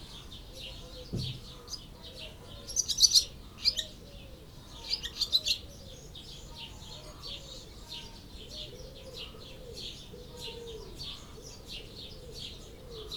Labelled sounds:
Barn Swallow (Hirundo rustica)
- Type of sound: call